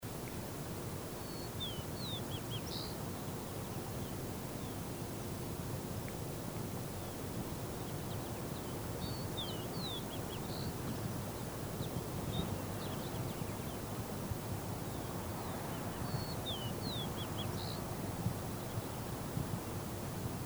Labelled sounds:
Rufous-collared Sparrow (Zonotrichia capensis)
- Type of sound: song
- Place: Lima: near Pueblo Quichas north of Oyón, Peru
- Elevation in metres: 3980
- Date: 1987-02-24
- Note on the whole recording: Ref. tape 1B_346-356